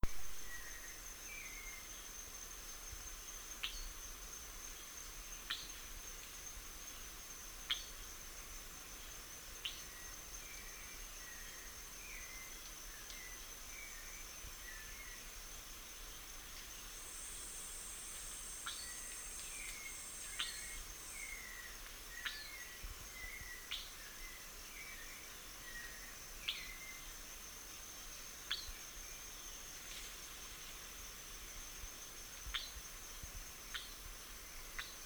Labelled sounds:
Black-fronted Piping Guan (Pipile jacutinga)
- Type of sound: call
- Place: Ilhabela, São Paulo, Brazil
- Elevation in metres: 190
- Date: 2013-11-21 17:00
- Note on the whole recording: Two individuals, perhaps a couple